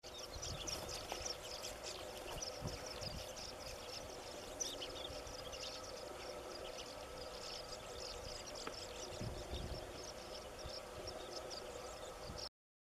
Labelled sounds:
Mongolian Short-toed Lark (Calandrella dukhunensis)
- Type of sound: flight call
- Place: Hayatpur Lake, Amravati, Maharashtra, India
- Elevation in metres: 320
- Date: 2014-12-25 09:30